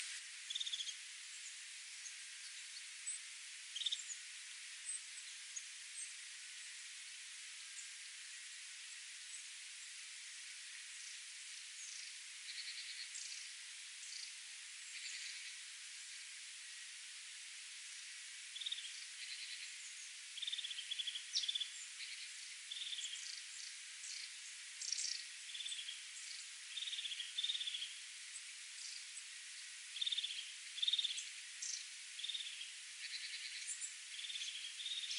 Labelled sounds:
Long-tailed Tit (Aegithalos caudatus)
- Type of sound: alarm call, call, song
- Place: Augsburg, Haunstetten-Ost, Siebentischwald, Germany
- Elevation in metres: 500
- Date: 2015-12-29 12:00
- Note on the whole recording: in mixed forest -- sound was trapped >> : "song is only at 03:15-03:32" !!